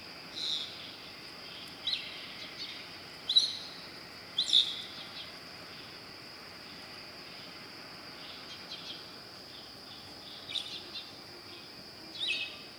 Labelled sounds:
Red-billed Starling (Spodiopsar sericeus)
- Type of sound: call